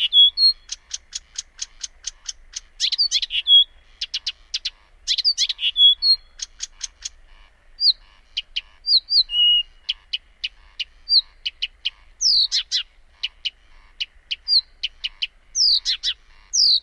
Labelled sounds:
Blyth's Reed Warbler (Acrocephalus dumetorum)
- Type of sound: song